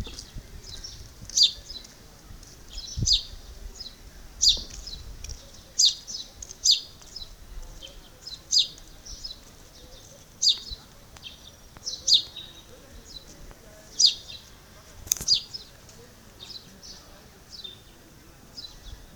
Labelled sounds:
House Sparrow (Passer domesticus)